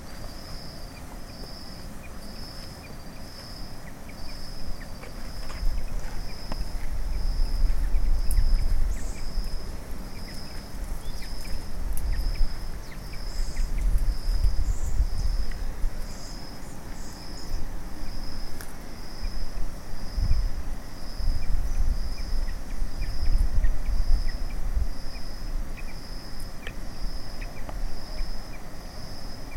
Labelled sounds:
Marsh Antwren (Formicivora acutirostris)
- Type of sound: song